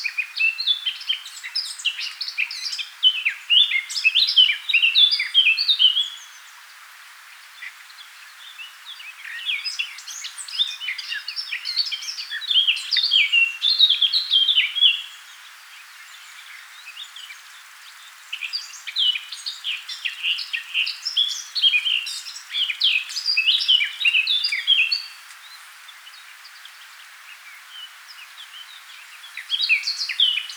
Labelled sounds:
Eurasian Blackcap (Sylvia atricapilla)
- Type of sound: song